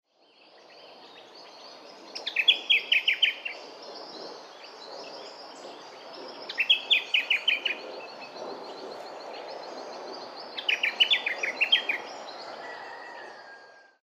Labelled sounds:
Yellow-faced Honeyeater (Caligavis chrysops)
- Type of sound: song
- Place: Mount Molloy, Queensland, Australia
- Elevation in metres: 400
- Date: 2015-08-18 06:00
- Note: Habitat: Bush